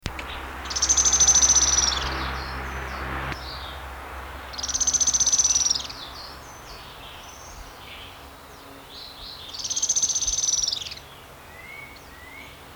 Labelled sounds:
Olive Spinetail (Cranioleuca obsoleta)
- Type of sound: song
- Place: Santa Catarina; c.10 km from Urubici on road to Florianopolis, Brazil
- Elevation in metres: 1000
- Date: 1997-12-16
- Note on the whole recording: Previously published on AVoCet as AV8176. Certainty: slightly less than 100%. ID determined by: provisionally identified as this in the field; matches XC cuts and known to occur commonly in Araucaria. GPS: estimate from Google Earth. Habitat: in Araucaria with dense bamboo below